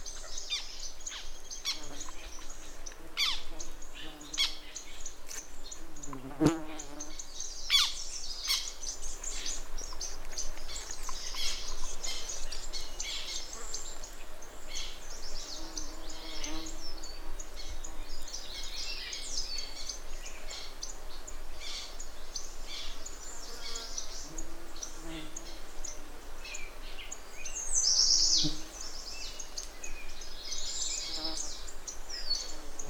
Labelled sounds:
Least Flycatcher (Empidonax minimus)
- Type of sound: call
- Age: nestling
- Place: 3 km south of Fishing Lake, SK, Canada
- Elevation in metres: 550
- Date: 2013-07-02 12:11
- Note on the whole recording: Recorded on a Marantz PMD661